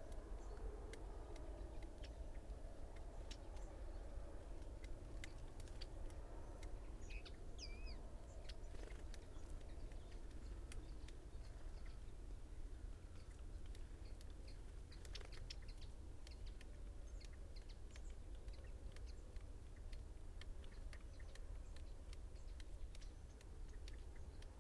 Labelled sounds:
Long-tailed Tit (Aegithalos caudatus)
- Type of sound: call